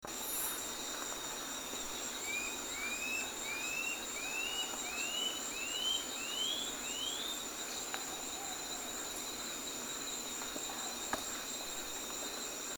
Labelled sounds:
Common Scale-backed Antbird (Willisornis poecilinotus)
- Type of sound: song
- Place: Purus River, Boca do Acre, State of Amazonas, Brazil
- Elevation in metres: 150
- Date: 2016-05-23 06:30
- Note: FCF01000 - Fonoteca Casa da Floresta